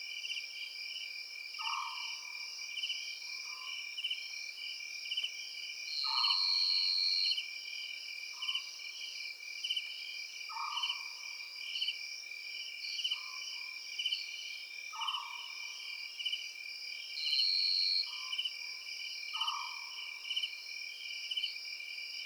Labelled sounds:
African Scops Owl (Otus senegalensis)
- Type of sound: call